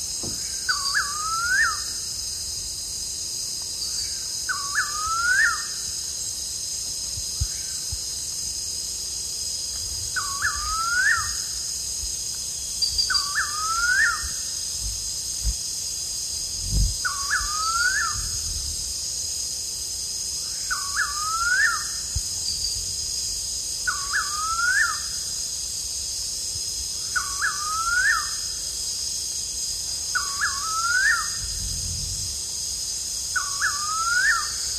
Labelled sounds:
Silky-tailed Nightjar (Antrostomus sericocaudatus)
- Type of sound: song